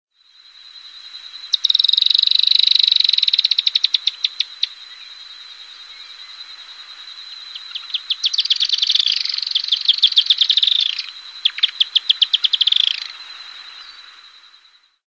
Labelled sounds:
Firewood-gatherer (Anumbius annumbi)
- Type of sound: song
- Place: Argentina Perdices, Gualeguaychu, Entre Rios, Argentina
- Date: 2001-02-12